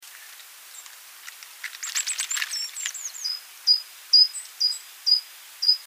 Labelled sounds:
Short-toed Treecreeper (Certhia brachydactyla)
- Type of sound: call
- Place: Vistula River near Warsaw, Poland
- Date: 2009-11-29 13:00